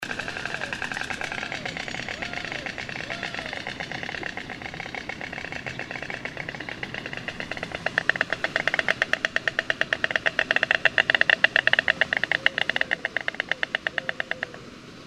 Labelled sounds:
White Stork (Ciconia ciconia)
- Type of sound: bill clapping
- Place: Estany d'Ivars-Vilasana, El Pla d'Urgell, Catalunya, Spain
- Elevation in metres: 240
- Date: 2018-10-20 11:00